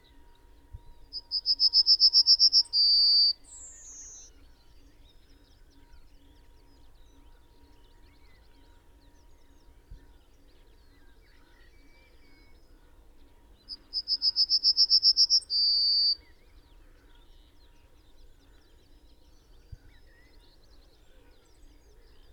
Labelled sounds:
Yellowhammer (Emberiza citrinella)
- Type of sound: song